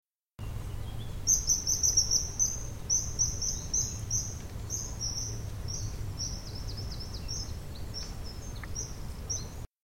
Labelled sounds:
Common Kingfisher (Alcedo atthis)
- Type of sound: call
- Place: nature reserve Salenhof near Haigerloch, Baden-Württemberg, Germany
- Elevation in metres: 475
- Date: 2011-11-01 12:45